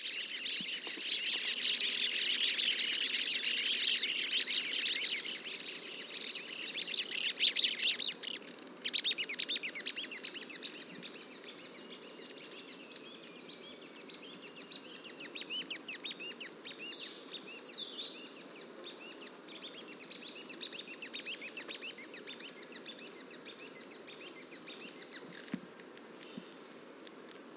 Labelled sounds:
Drab Swiftlet (Collocalia neglecta)
- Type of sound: call
- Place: Gunung Mutis, Timor, Indonesia
- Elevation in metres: 2000
- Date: 2017-06-14 14:30